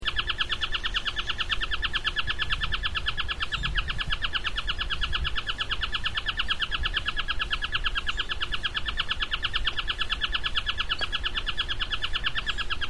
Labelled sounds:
Diademed Tapaculo (Scytalopus schulenbergi)
- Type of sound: long series. alarm?
- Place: Cotapata Trail (behind the petrol station), La Paz, Bolivia
- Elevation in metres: 2950
- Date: 1993-11-11 15:00
- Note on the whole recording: After playback. Prob. also long series at the end.I do not know what made the descending series at the end